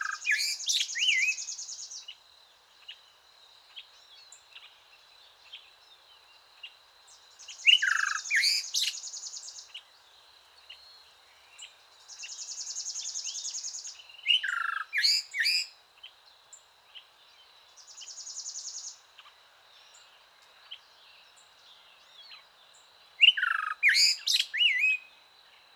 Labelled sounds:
Blue Mockingbird (Melanotis caerulescens)